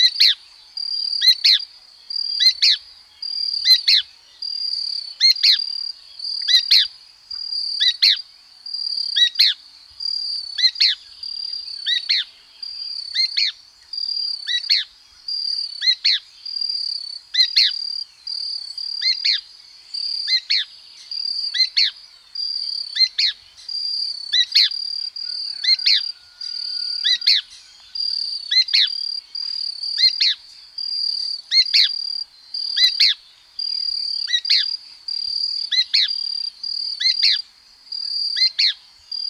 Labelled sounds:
Pale-breasted Spinetail (Synallaxis albescens)
- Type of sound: song